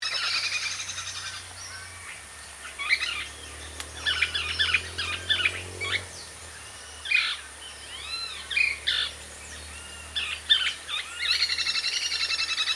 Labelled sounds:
Short-crested Flycatcher (Myiarchus ferox)
- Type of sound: call
- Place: Reserva Ecológica de Guapi Açu (REGUA), RJ, Brazil
- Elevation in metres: 30
- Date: 2017-09-18 12:30
- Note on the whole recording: In dense tangle of vines and small trees on edge of early successional forest, about 20ft away. Two birds possibly engaged in territorial battle or maybe some sort of courtship ritual